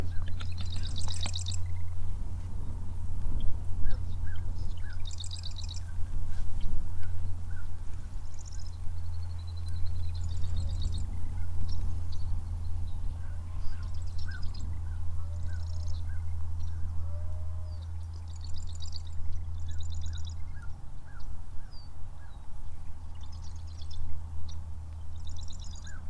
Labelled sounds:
Marsh Wren (Cistothorus palustris)
- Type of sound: song
- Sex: male
- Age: adult
- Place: South Bruce Peninsula (near Wiarton), Bruce County, Ontario, Canada
- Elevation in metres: 200
- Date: 2023-05-21 14:49